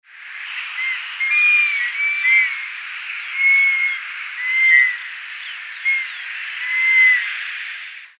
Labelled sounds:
Great Grebe (Podiceps major)
- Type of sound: song
- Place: Tranque Leyda, San Antonio, V Region, Chile
- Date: 2006-09-23